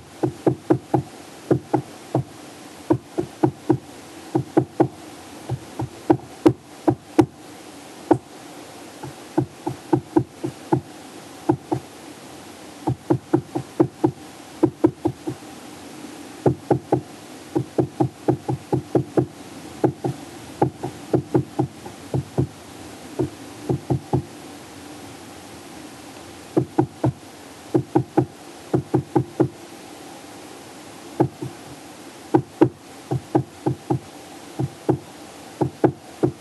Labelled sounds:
Black Woodpecker (Dryocopus martius)
- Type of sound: drumming